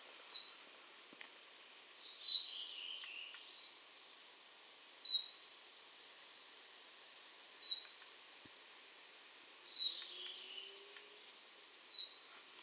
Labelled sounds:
Thrush Nightingale (Luscinia luscinia)
- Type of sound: call
- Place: Tähtvere Parish, Tartu maakond, Estonia
- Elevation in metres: 30
- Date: 2020-07-05 22:00